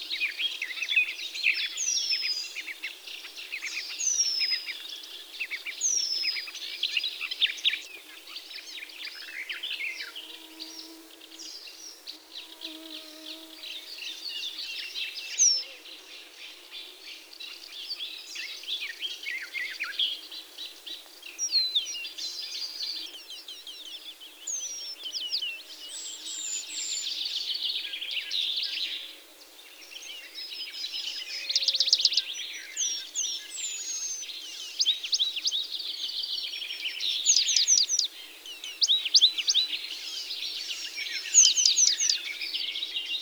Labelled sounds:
Eurasian Penduline Tit (Remiz pendulinus)